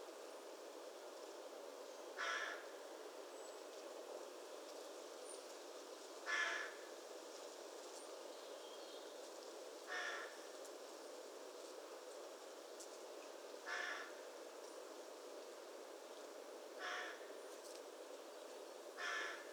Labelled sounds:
Carrion Crow (Corvus corone)